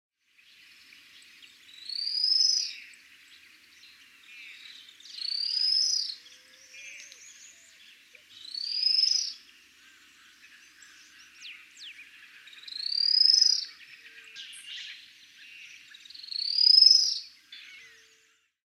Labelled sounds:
Lark-like Brushrunner (Coryphistera alaudina)
- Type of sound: song
- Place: Taco Pozo, Chaco, Argentina
- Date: 2013-10-22 07:00